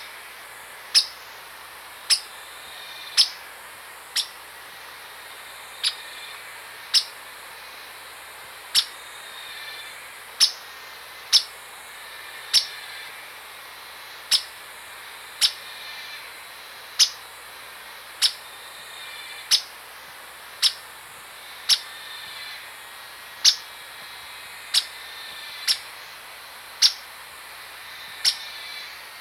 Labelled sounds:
Rufous-breasted Leaftosser (Sclerurus scansor)
- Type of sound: call